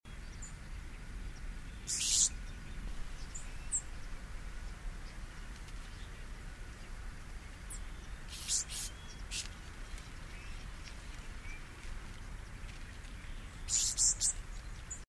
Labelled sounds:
Savannah Sparrow (Passerculus sandwichensis)
- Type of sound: call
- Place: Lower Moreland (near Huntingdon Valley), Montgomery, Pennsylvania, United States
- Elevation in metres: 40
- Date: 2011-10-22 07:35
- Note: interaction call